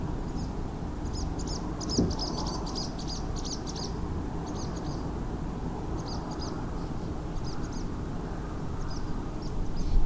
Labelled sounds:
Barn Swallow (Hirundo rustica)
- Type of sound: call
- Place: Hobro, Mariagerfjord Municipality, North Denmark Region, Denmark
- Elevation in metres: 20
- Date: 2022-08-09 21:07